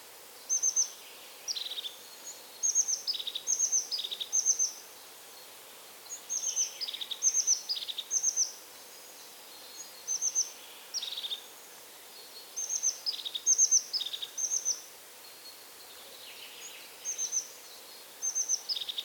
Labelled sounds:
European Crested Tit (Lophophanes cristatus)
- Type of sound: call, song
- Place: Kalmthout, Antwerpen, Vlaanderen, Belgium
- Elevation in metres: 20
- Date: 2021-03-20 00:00